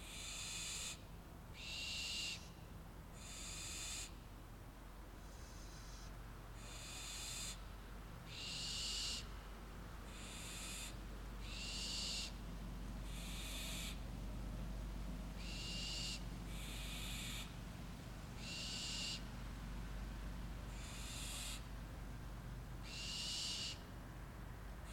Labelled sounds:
Western Barn Owl (Tyto alba)
- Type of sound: begging call